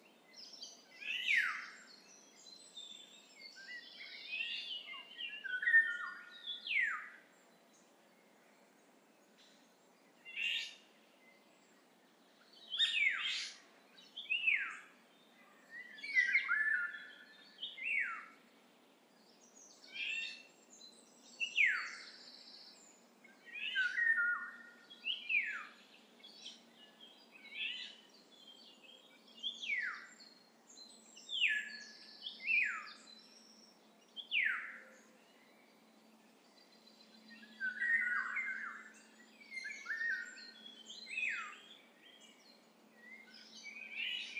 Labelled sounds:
Eurasian Golden Oriole (Oriolus oriolus)
- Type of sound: call, song
- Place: Oder-Spree (near Storkow (Mark)), Brandenburg, Germany
- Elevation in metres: 40
- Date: 2020-05-26 07:10